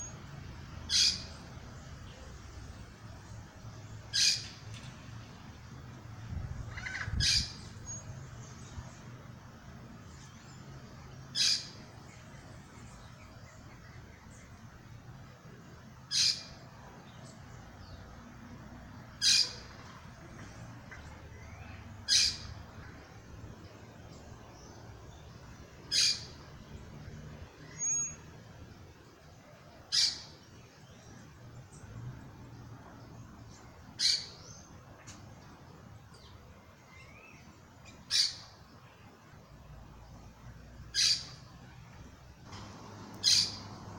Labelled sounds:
Orange-chinned Parakeet (Brotogeris jugularis)
- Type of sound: aberrant, call
- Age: adult
- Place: El Valle de Antón, Coclé Province, Panama
- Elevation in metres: 600
- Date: 2020-12-19 10:14
- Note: I have heard this call voiced by many Orange-chinned Parakeets in Panama, but only when they are caged. Lone, caged Orange-chinned Parakeets in Panama seem to be limited to this call, or something very close to it. It's so unlike wild birds that the first time I heard it, I had to chase down the bird to see what species it was. This call is somewhat similar to a call of lone, caged Yellow-crowned Amazons (see XC611005)